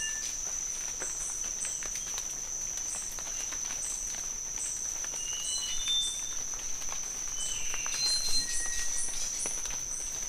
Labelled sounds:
Varied Solitaire (Myadestes coloratus)
- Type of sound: song